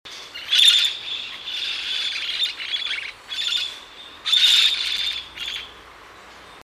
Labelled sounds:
Brown-backed Parrotlet (Touit melanonotus)
- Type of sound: call
- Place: Ubatuba, SP. Praia Vermelha do Sul, Brazil
- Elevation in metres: 10
- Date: 2009-02-24 10:52
- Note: members of same flock recorded earlier